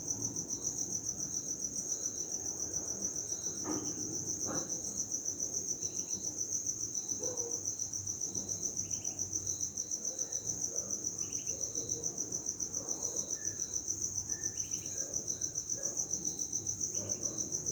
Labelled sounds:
Upland Sandpiper (Bartramia longicauda)
- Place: Esperanza, Departamento Las Colonias, Santa Fe, Argentina
- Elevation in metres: 40
- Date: 2021-02-10 11:30
- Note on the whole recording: eran dos individuos volando bajo uno a la par del otro , bien juntos , los vi gracias a la luz de la ciudad , dirección norte